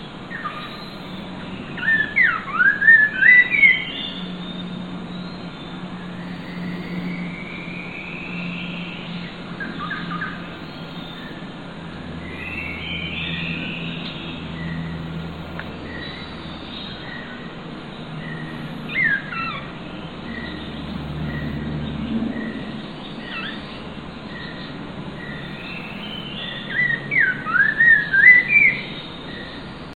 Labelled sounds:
Abbott's Babbler (Malacocincla abbotti)
- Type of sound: song